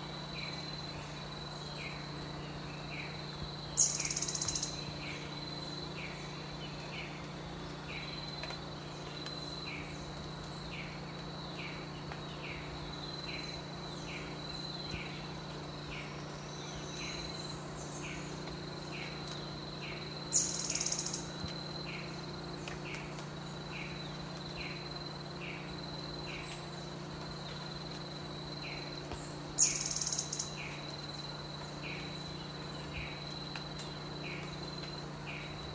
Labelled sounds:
Cinnamon Flycatcher (Pyrrhomyias cinnamomeus)
- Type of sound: trill